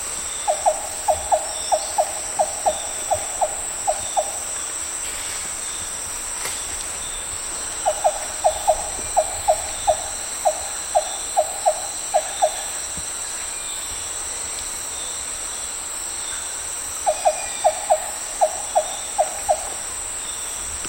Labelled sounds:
Red-throated Barbet (Psilopogon mystacophanos)
- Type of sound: song
- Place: Gomantong Caves, Kinabatangan, Sabah, Borneo, Malaysia
- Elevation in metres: 30
- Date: 2013-08-20 11:30